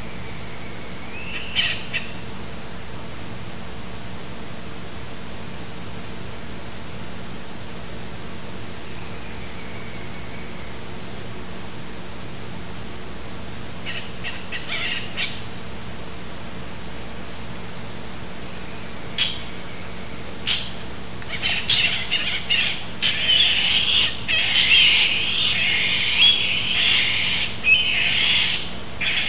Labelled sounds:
Yellow-headed Caracara (Milvago chimachima)
- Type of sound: call